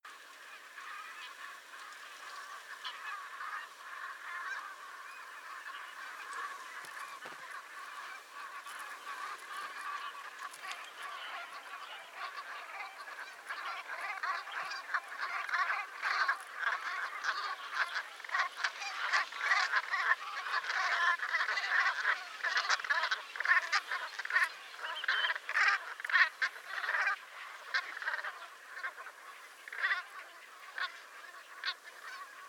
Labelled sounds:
Brant Goose (Branta bernicla)
- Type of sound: call
- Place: Buren, Ameland, Friesland, Netherlands
- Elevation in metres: 0
- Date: 2021-04-15 19:25